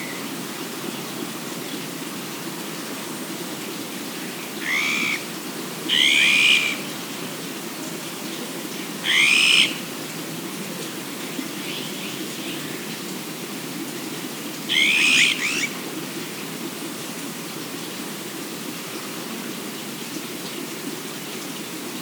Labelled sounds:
Iberian Magpie (Cyanopica cooki)
- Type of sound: call